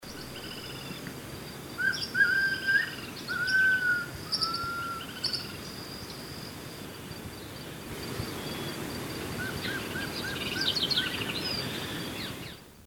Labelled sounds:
Western Striolated Puffbird (Nystalus obamai)
- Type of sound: call, song
- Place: Zamora-Chinchipe: 3 km E Paquisha, Ecuador
- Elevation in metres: 1000
- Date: 1990-09-23